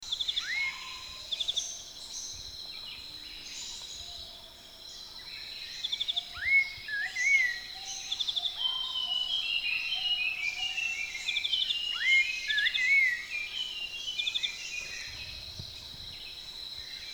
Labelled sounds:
Abbott's Babbler (Malacocincla abbotti)
- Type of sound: song
- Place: Sangkrous Preychheu Community Forest, Cambodia
- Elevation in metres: 60
- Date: 2010-11-13 09:00